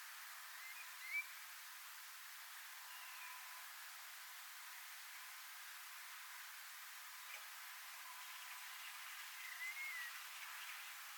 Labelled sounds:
Eurasian Stone-curlew (Burhinus oedicnemus)
- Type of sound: flight call
- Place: Bremerhaven, Bremen, Germany
- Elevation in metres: 10
- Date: 2019-06-12 01:00
- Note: ID uncertain